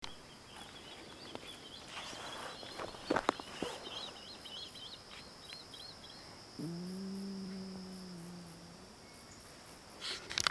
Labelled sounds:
Swallow-tailed Kite (Elanoides forficatus)
- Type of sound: flight call
- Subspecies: yetapa
- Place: Parque Nacional La Muralla, Olancho, Honduras
- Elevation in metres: 900
- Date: 2016-07-27 14:00